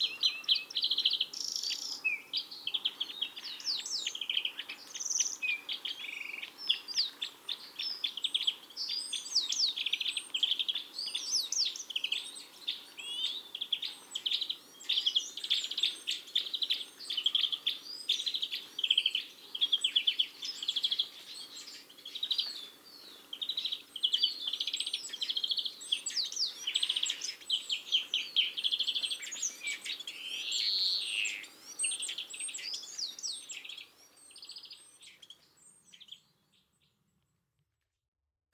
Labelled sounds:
European Greenfinch (Chloris chloris)
- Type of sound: song